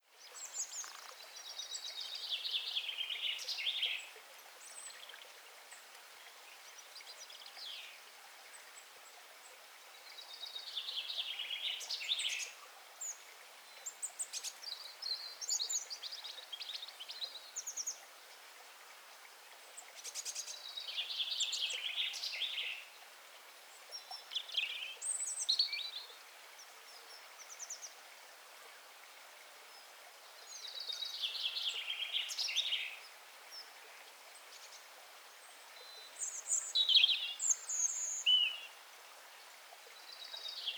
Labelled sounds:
Common Chaffinch (Fringilla coelebs)
- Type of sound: song
- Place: Underhill Farm, Peak National Park, Staffordshire, England, United Kingdom
- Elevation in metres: 340
- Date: 2018-04-13 10:30
- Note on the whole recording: high in beech copse - 15m